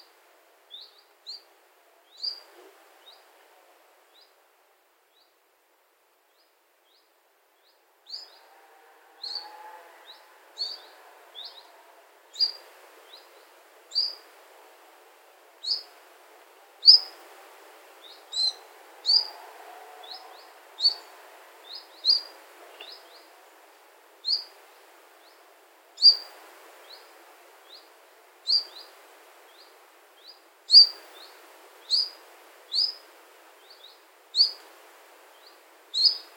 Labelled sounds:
Common Chiffchaff (Phylloscopus collybita)
- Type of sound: call